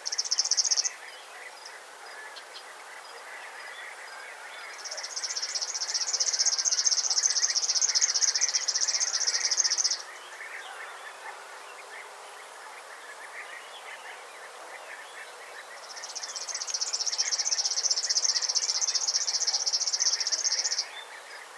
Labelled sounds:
River Warbler (Locustella fluviatilis)
- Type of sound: song